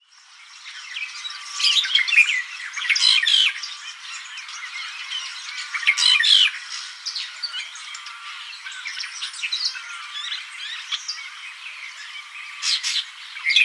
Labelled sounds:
Black-bellied Starling (Notopholia corusca)
- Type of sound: song
- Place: Port Alfred, Eastern Cape, South Africa
- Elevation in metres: 0
- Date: 2016-08-23 10:44
- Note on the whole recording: Bird nearest me singing while other Black-bellied Starlings in a flock nearby are calling in the background